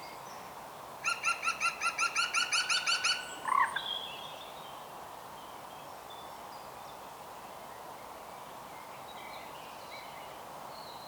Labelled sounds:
European Green Woodpecker (Picus viridis)